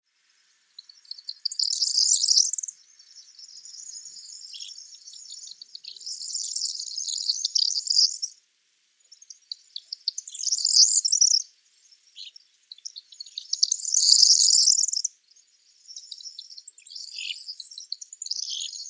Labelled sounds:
Corn Bunting (Emberiza calandra)
- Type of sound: call, song
- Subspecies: calandra
- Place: Gmina Bielawy (near Drogusza), łowicki, województwo łódzkie, Poland
- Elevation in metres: 100
- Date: 2015-03-15 17:20
- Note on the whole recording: Communal singing about 40 birds